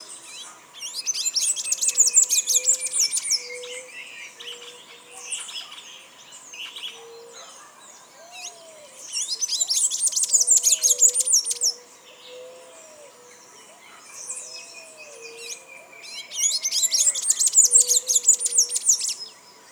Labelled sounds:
Palm Tanager (Thraupis palmarum)
- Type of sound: song
- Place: near Arnos Vale, Western Tobago, Trinidad & Tobago
- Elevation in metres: 30
- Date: 2013-05-06 06:30